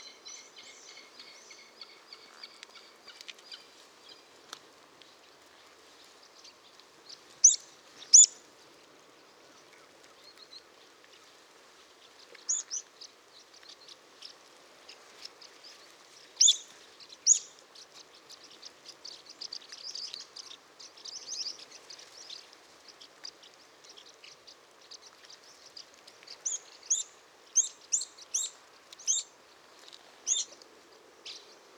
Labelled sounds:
European Rock Pipit (Anthus petrosus)